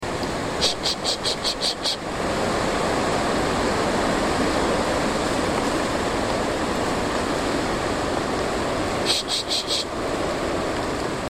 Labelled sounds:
Buff-bellied Monarch (Neolalage banksiana)
- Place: Loru, Espiritu Santo, Vanuatu
- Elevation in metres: 30
- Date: 2010-03-11